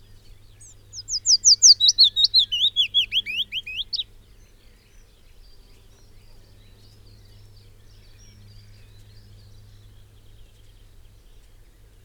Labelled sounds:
Willow Warbler (Phylloscopus trochilus)